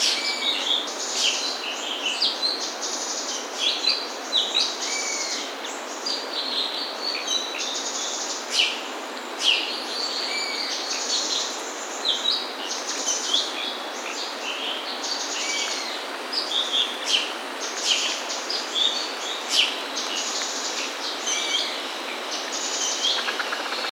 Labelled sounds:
Ashy Drongo (Dicrurus leucophaeus)
- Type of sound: song